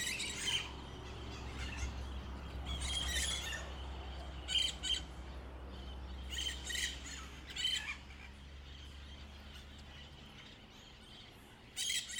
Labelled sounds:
Finsch's Parakeet (Psittacara finschi)
- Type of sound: call